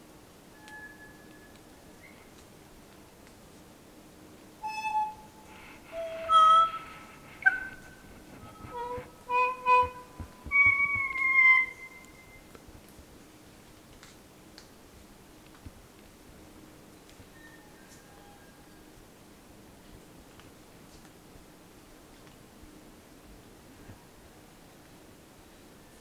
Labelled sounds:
North Island Kokako (Callaeas wilsoni)